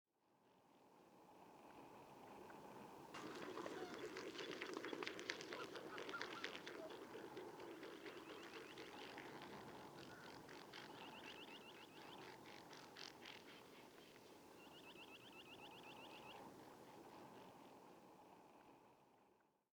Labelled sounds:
Tundra Swan (Cygnus columbianus)
- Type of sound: song
- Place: Barrow, North Slope Borough, Alaska, United States
- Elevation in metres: 0
- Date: 2017-06-15 01:33
- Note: The recording is amplified 3 db